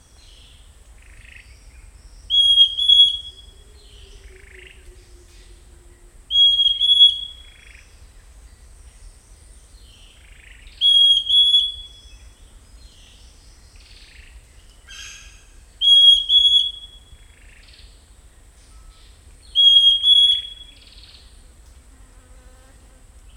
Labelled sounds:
Spot-necked Babbler (Stachyris strialata)
- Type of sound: song